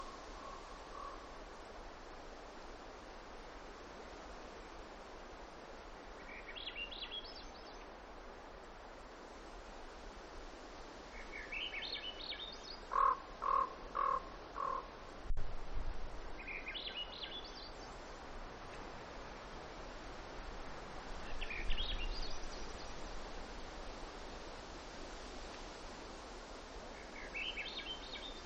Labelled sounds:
Swainson's Thrush (Catharus ustulatus)
- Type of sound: song
- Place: Florence Creek Lake, Alaska, United States
- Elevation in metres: 255
- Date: 2018-06-08